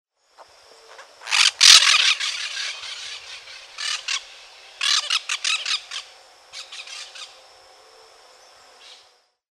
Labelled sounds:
Brown-throated Parakeet (Eupsittula pertinax)
- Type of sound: call
- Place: Nirgua area, San Felipe, Venezuela
- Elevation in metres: 950
- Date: 2007-08-16